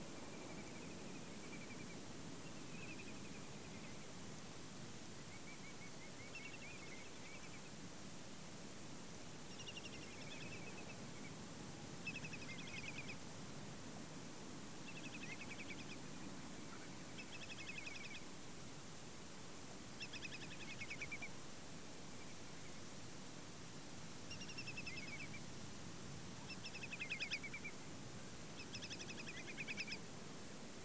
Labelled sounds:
Eurasian Whimbrel (Numenius phaeopus)
- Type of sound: nocturnal flight call